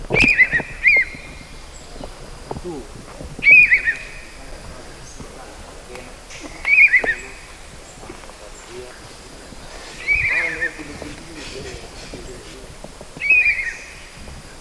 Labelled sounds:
Sulawesi Serpent Eagle (Spilornis rufipectus)
- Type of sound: call
- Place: Lore Lindu National Park, Sulawesi, Indonesia
- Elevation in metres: 1900
- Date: 2015-09-18 15:00